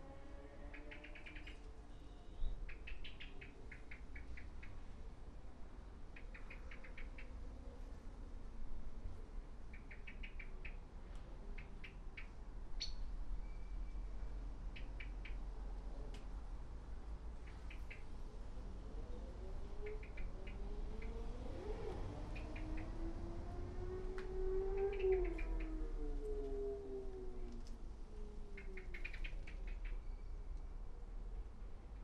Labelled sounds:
Common Blackbird (Turdus merula)
- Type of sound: call